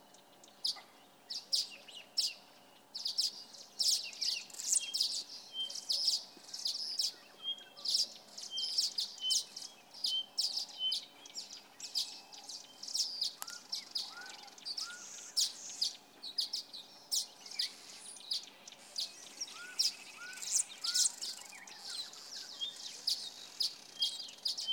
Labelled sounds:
Southern Masked Weaver (Ploceus velatus)
- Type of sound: song